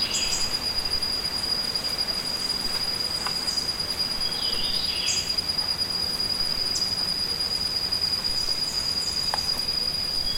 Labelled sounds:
Speckle-breasted Wren (Pheugopedius sclateri)